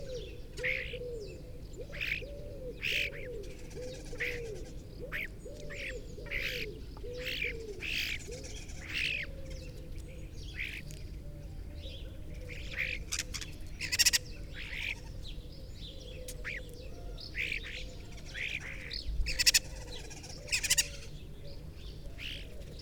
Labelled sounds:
Common Starling (Sturnus vulgaris)
- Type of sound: call
- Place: Ryedale District (near Helperthorpe), North Yorkshire, England, United Kingdom
- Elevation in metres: 80
- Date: 2017-09-10 08:33